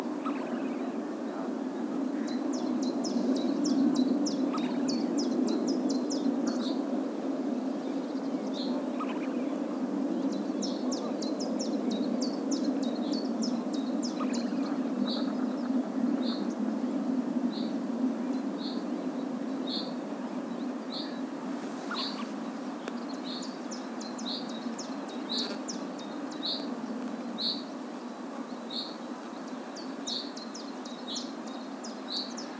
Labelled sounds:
Tufted Duck (Aythya fuligula)
- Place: Eijsden, Eijsden-Margraten, Limburg, Netherlands
- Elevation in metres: 50
- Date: 2023-04-19 12:00